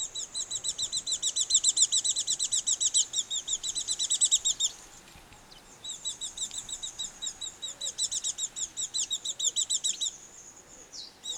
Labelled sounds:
Small Lifou White-eye (Zosterops minutus)
- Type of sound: call